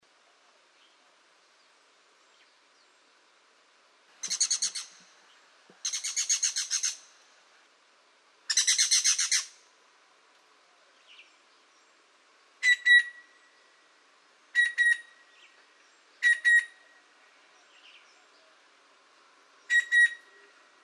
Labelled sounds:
Chestnut-winged Cuckoo (Clamator coromandus)
- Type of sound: call, song
- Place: Dongzhai Nature Reserve, Henan Province, China
- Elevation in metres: 125
- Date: 2018-05-11 09:00